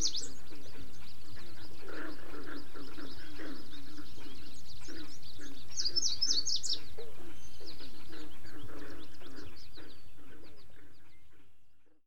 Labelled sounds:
American Yellow Warbler (Setophaga aestiva)
- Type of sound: call